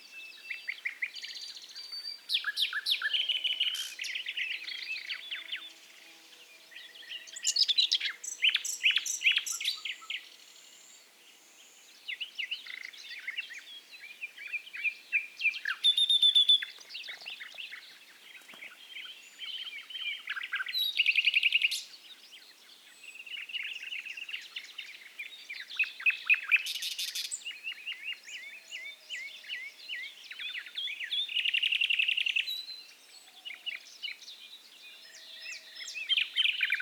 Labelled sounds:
Common Nightingale (Luscinia megarhynchos)
- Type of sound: song